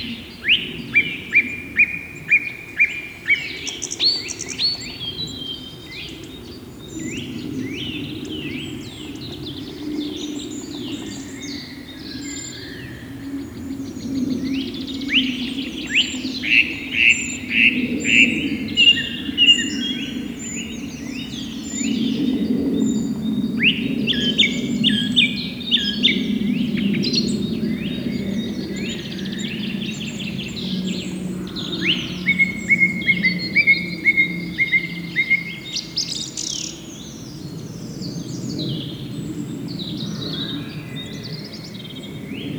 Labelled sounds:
Song Thrush (Turdus philomelos)
- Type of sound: song